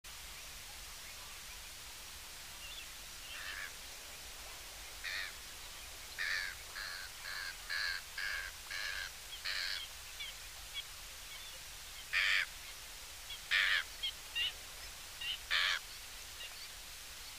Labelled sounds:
Slender-billed Gull (Chroicocephalus genei)
- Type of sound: call
- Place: salinas de bonanza, sanlúcar de barrameda, cádiz, andalucía, Spain
- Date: 2016-08-07